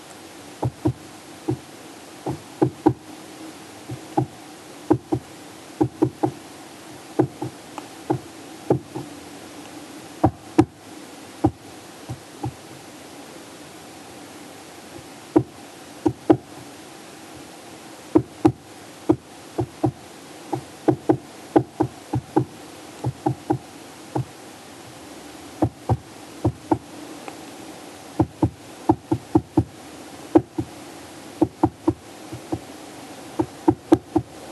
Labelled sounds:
Black Woodpecker (Dryocopus martius)
- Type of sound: drumming